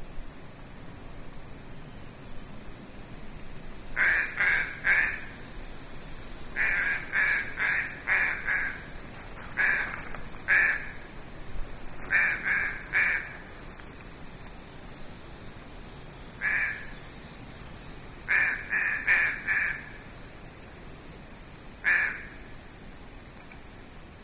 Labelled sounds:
Slender-billed Crow (Corvus enca)
- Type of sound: call